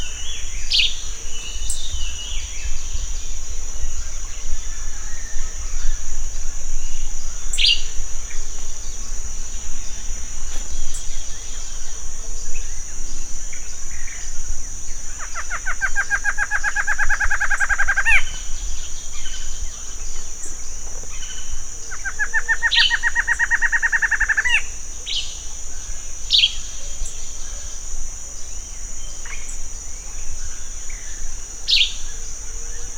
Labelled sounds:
Yellow-green Vireo (Vireo flavoviridis)
- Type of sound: song
- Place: Monkey Bay Wildlife Sanctuary, Belize
- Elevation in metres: 30
- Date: 2023-04-26 06:36